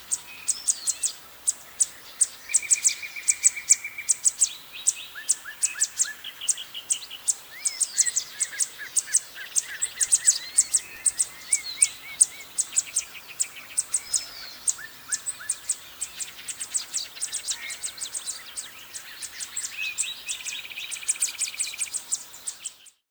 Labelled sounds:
American Yellow Warbler (Setophaga aestiva)
- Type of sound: begging call